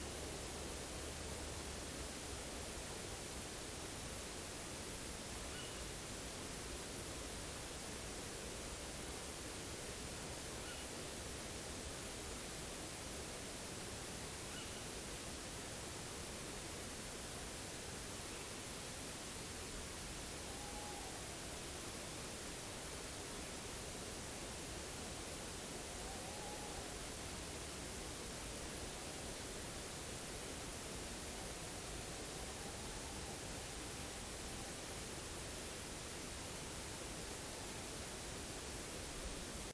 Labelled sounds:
Tawny Owl (Strix aluco)
- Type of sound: duet